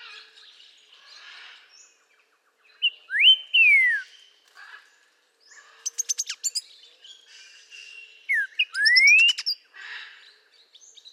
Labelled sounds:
Cinnamon-bellied Saltator (Saltator grandis)